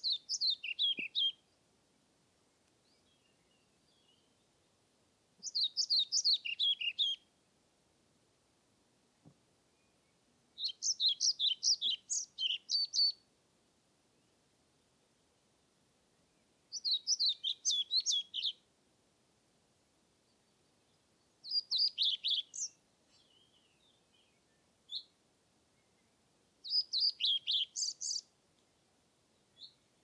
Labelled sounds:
European Pied Flycatcher (Ficedula hypoleuca)
- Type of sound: song